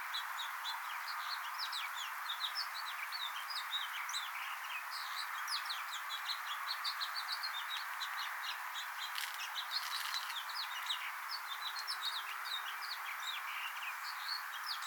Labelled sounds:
House Finch (Haemorhous mexicanus)
- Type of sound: call